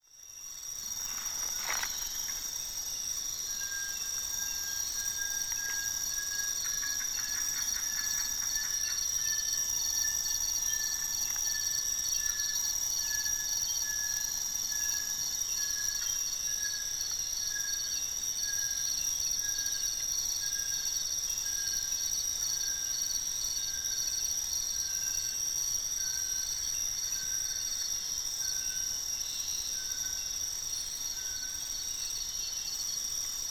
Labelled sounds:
Barred Tinamou (Crypturellus casiquiare)
- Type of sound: song
- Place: Varillal Rompisheo, Pucaurco, Alto Nanay, Maynas, Loreto, Peru
- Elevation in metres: 120
- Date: 2016-01-27 23:00
- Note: Same individual as XC302267 This is the second best cut obtained after a repositioning numerous times. This bird first vocalized at about 1810h, when the forest was still light, but did not vocalize again until 1940h, well after full dark. Thereafter, it vocalized at 40-90 minute intervals until at least 2355h, and probably all night long. The bird did not sing again after dawn. Whistled imitations were given prior to 2200h; these did not appear to affect the vocal behavior whatsoever. The first song, given in daylight, truncated the descending series to about six notes; this is consistent with a vocalization heard at this same location in daylight at 0740h in December. All other vocalizations, given under full darkness, involved series of similar length and quality to this cut. In one vocalization, given at 1940h, the bird gave one of the highest notes of the song as a doublet, similar to several high notes in XC7085 from Venezuela. Otherwise all songs were similar. The bird was relatively stationary during this singing bout, singing from a small ravine with an understory dominated by Lepidocaryum tenue (Irapay Palm) at the edge of tall white sands forest. A Crypturellus variegatus sang repeatedly (at considerably shorter intervals) from a position not more than 30 meters from the C. casiquiare. These singing tinamous did not appear to react or respond to one another, though one of the casiquiare's songs (by coincidence, I think) was given immediately after the variegatus finished a song. Unlike in many varillales on the Alto Nanay, Crypturellus duidae was absent here; the forest was taller and the soil drier than at sites preferred by duidae in the Nanay basin. Tinamus guttatus was syntopic with C. casiquiare and C. variegatus here, and was also vocal throughout the night. Tinamus major and Crypturellus soui were present but not necessarily syntopic, and were also vocal throughout the night. Of the five species of Tinamou present, C. casiquiare was by far the least vocal during daylight hours. Due to equipment failures, it was recorded through the inbuilt microphone on a Sony ICD linear recorder, and transferred to a TASCAM DR-07 via speakers and the TASCAM's inbuilt microphone (this reduced some insect noise, a happy side effect of Sony's terrible compatibility)